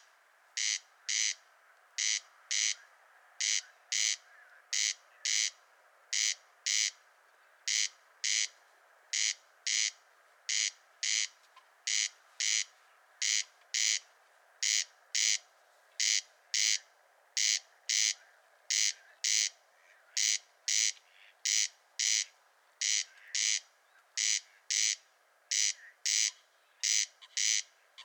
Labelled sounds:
Corn Crake (Crex crex)
- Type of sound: song